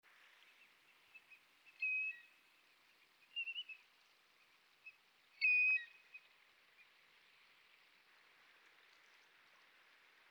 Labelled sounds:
Common Redshank (Tringa totanus)
- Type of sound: call
- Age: adult
- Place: 碧海金沙, Fengxian, Shanghai, Shanghai, China
- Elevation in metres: 0
- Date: 2023-08-26 07:07